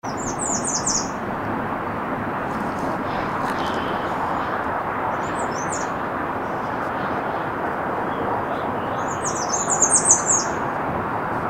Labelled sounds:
Cape May Warbler (Setophaga tigrina)
- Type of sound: song
- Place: Sharp's Ridge Memorial Park, Knoxville, Tennessee, United States
- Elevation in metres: 400
- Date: 2013-05-20 08:30
- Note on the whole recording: Male singing from a pine next to the road